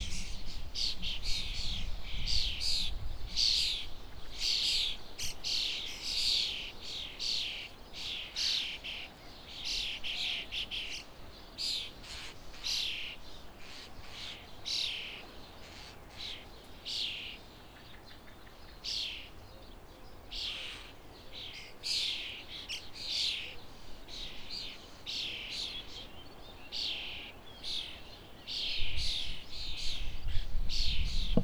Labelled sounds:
Common Starling (Sturnus vulgaris)
- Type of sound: alarm call, call
- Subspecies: granti
- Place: Paul da Pedreira do Cabo Da Praia, Praia da Vitória, Azores, Portugal
- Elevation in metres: 0
- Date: 2023-07-16 17:28